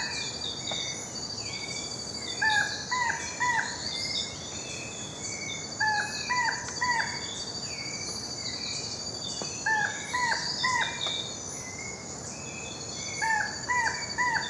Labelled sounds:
Lined Forest Falcon (Micrastur gilvicollis)
- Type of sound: song